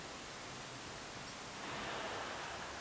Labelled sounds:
Black Redstart (Phoenicurus ochruros)
- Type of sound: call
- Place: Vescovato, Haute-Corse, Corse, France
- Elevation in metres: 50
- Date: 2020-10-31 00:30
- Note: only call during NFC session